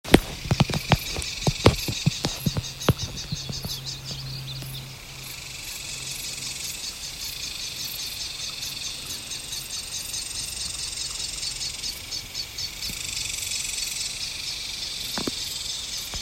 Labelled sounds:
Bell's Vireo (Vireo bellii)
- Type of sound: call
- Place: Crowell, Knox County, Texas, United States
- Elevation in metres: 460
- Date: 2021-07-18 11:00